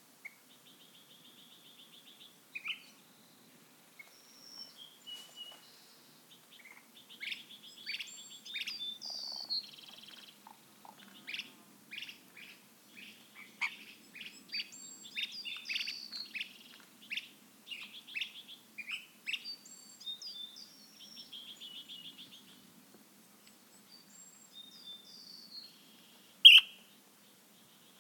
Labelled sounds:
Ash-throated Flycatcher (Myiarchus cinerascens)
- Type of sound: call